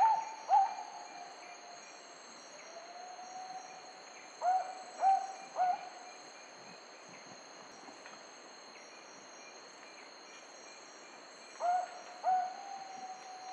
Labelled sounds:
Mentawai Scops Owl (Otus mentawi)